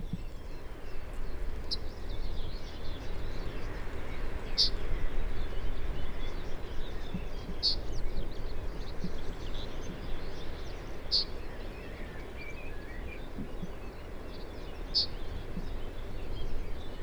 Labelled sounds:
Yellowhammer (Emberiza citrinella)
- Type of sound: call
- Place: VIELSALM Route de Saint-Vith (near Vielsalm), Luxembourg, Région Wallonne, Belgium
- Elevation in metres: 360
- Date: 2023-05-20 09:00